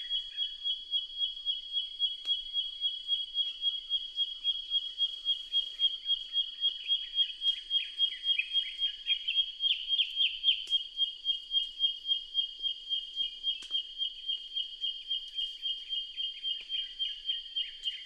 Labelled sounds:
Olive-green Camaroptera (Camaroptera chloronota)
- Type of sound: song